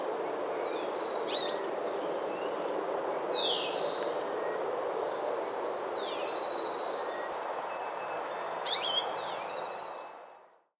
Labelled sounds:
Andean Siskin (Spinus spinescens)
- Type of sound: call
- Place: Jardim Botanico, Bogotá, Colombia
- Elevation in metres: 2600
- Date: 2018-07-02 09:30